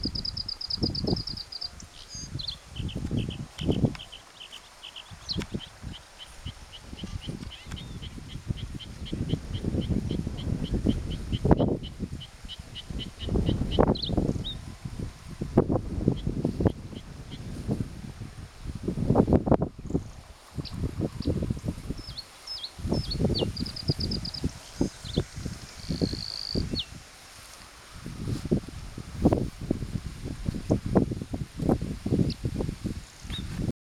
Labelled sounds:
Bluethroat (Luscinia svecica)